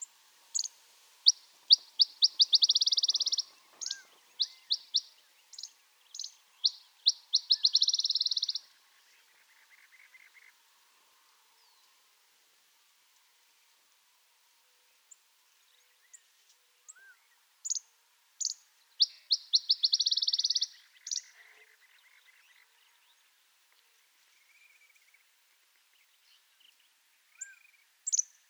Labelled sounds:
Botteri's Sparrow (Peucaea botterii)
- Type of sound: song